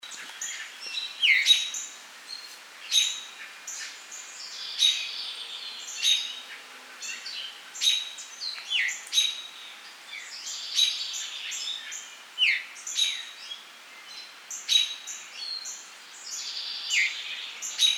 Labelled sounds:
Veery (Catharus fuscescens)
- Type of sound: call
- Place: W Lancaster, Lancaster Co., Pennsylvania, United States
- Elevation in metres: 130
- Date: 2012-05-08 08:05
- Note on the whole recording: Natural calls from a bird (same as in XC100717) perched about 3m up in hemlock-maple border of suburban yard. Toward end of cut, calls become quieter and more like flight-calls